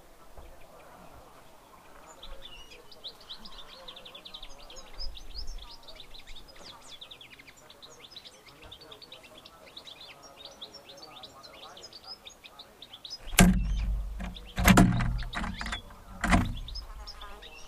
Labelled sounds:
European Goldfinch (Carduelis carduelis)